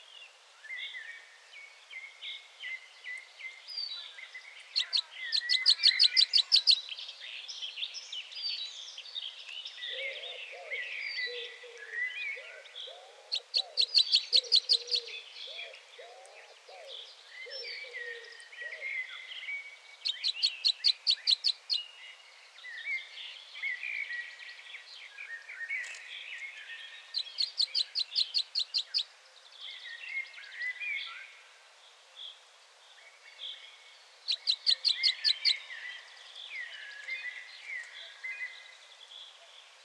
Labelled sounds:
Meadow Pipit (Anthus pratensis)